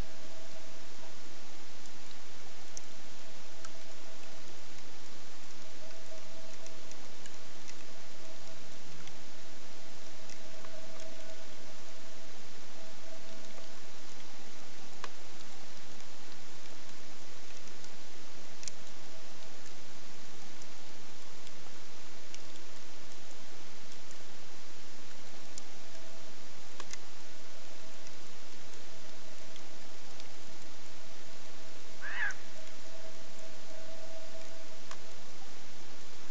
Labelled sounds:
Caspian Tern (Hydroprogne caspia)
- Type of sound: nocturnal flight call